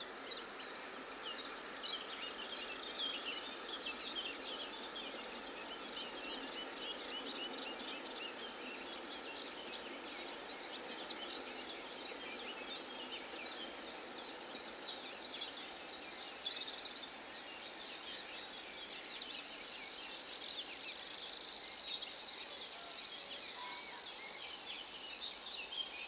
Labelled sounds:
Savi's Warbler (Locustella luscinioides)